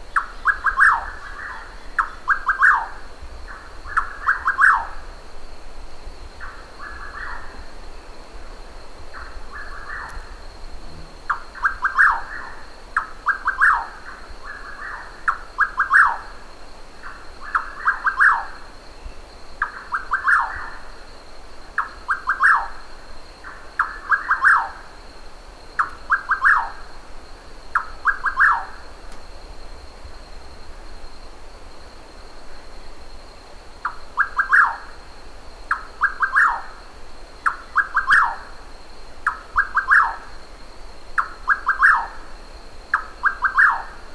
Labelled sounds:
Rufous Nightjar (Antrostomus rufus)
- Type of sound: song